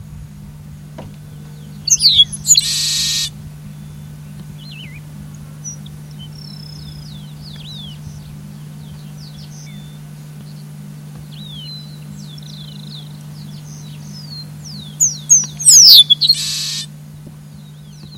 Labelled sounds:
Chestnut-capped Blackbird (Chrysomus ruficapillus)
- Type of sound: song
- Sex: male
- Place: Tiradentes, Minas Gerais State, Brazil
- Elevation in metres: 950
- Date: 2006-01-01 10:00